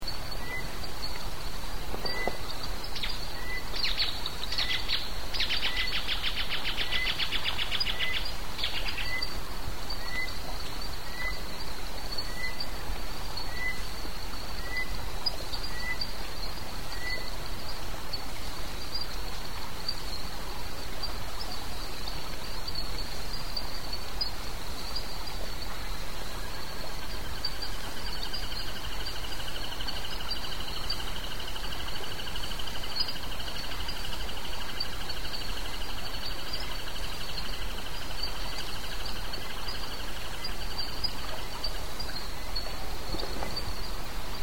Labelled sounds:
Diademed Tapaculo (Scytalopus schulenbergi)
- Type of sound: call, song
- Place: Cotapata Trail (behind the petrol station), La Paz, Bolivia
- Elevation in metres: 2950
- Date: 1993-11-07 15:00
- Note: Song at 27 seconds. I am not 100% certain about the calls. Score for song